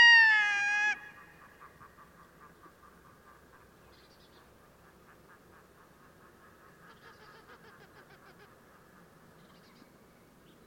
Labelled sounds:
Red-throated Loon (Gavia stellata)